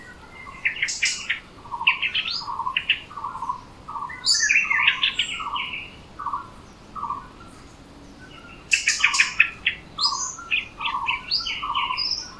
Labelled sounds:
Black-breasted Thrush (Turdus dissimilis)
- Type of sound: call
- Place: Doi Ang Khang, Chang Wat Chiang Mai, Thailand
- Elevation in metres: 1400
- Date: 2020-01-22 07:30